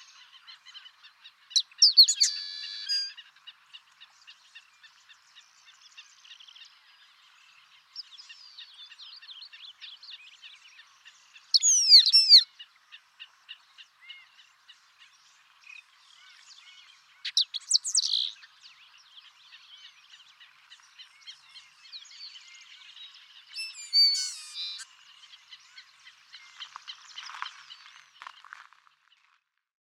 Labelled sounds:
Yellow-winged Blackbird (Agelasticus thilius)
- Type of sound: song